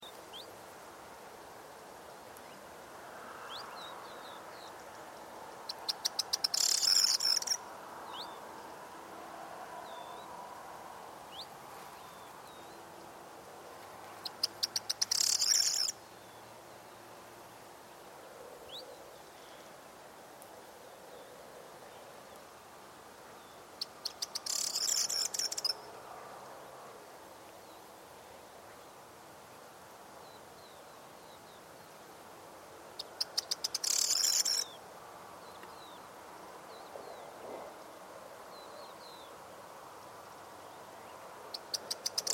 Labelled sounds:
Corn Bunting (Emberiza calandra)
- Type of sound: song
- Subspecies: calandra
- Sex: male
- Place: Kayapa Çamlık Mahallesi, Nilüfer, Bursa, Turkey
- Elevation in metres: 90
- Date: 2015-10-26 09:00
- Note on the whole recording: Track extracted from video taken with Canon 7D 400mm; high-pass filter with Audacity. One of several corn buntings singing in an agricultural area - this bird was singing from atop a large shrub near the edge of a recently harvested field. Clear skies, slight wind from the west